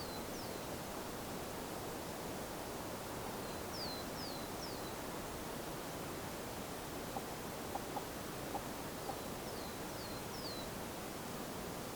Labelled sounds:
Willow Tit (Poecile montanus)
- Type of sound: song